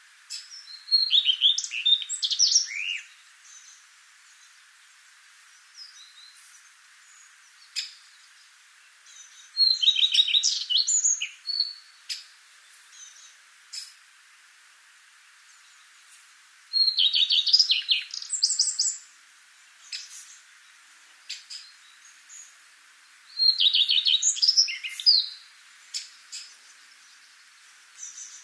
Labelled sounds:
Common Redstart (Phoenicurus phoenicurus)
- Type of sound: Song